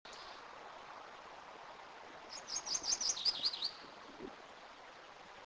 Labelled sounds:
MacGillivray's Warbler (Geothlypis tolmiei)
- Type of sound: song
- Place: Lake Almanor (east shore), Plumas Co., CA, United States
- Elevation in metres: 1415
- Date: 2011-07-03 07:00